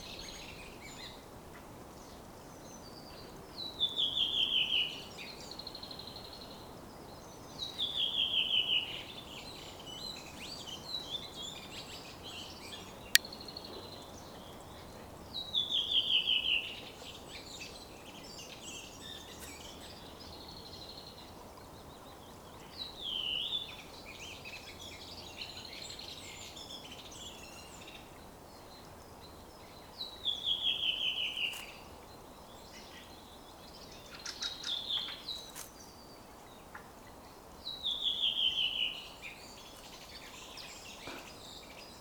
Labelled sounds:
Redwing (Turdus iliacus)
- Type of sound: song